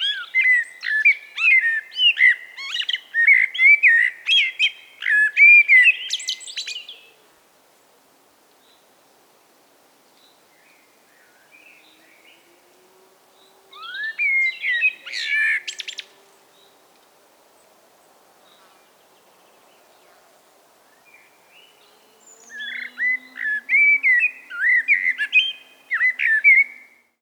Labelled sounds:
Common Blackbird (Turdus merula)
- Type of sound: song